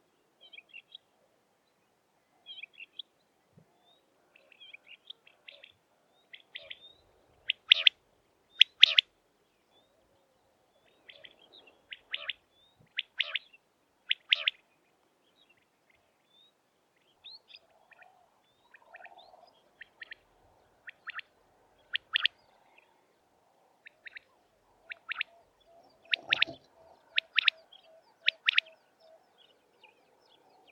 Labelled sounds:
Common Quail (Coturnix coturnix)
- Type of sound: call